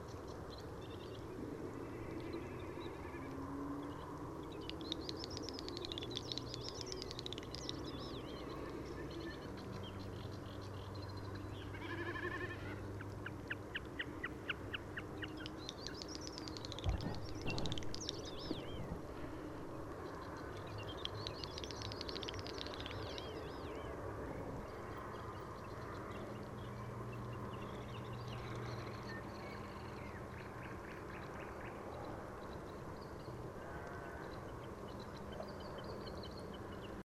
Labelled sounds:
Great Snipe (Gallinago media)
- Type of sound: song